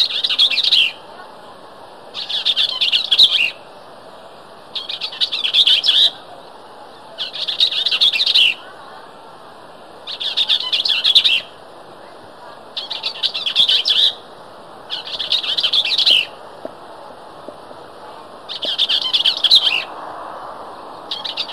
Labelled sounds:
Bell's Vireo (Vireo bellii)
- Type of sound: song